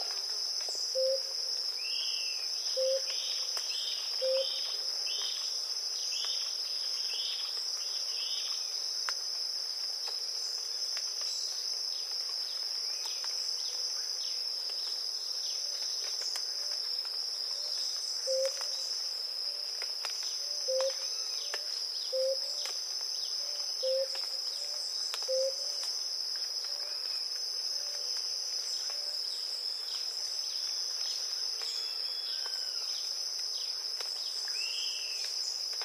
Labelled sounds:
Blue Ground Dove (Claravis pretiosa)
- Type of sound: song
- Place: Reserva Ecológica de Guapi Açu (REGUA), RJ, Brazil
- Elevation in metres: 30
- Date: 2015-11-30 08:05